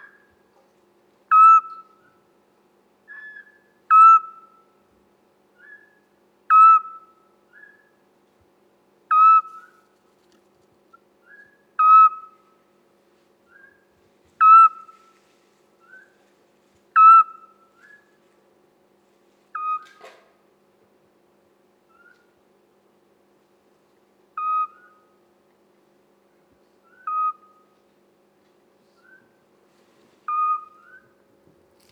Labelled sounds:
Eurasian Scops Owl (Otus scops)
- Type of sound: song